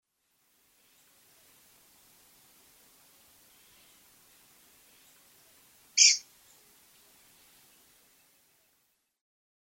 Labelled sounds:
Buff-browed Foliage-gleaner (Syndactyla rufosuperciliata)
- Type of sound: call
- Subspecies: acrita
- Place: Estancia El Potrero, Gualeguaychu, Entre Rios, Argentina